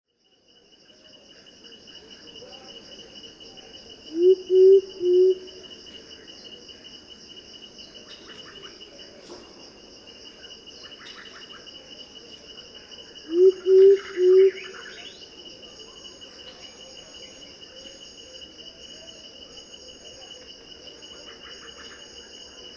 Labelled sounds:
Black-throated Coucal (Centropus leucogaster)
- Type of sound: song
- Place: Kakum NP, Ghana
- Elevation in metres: 140
- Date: 2017-11-04 16:15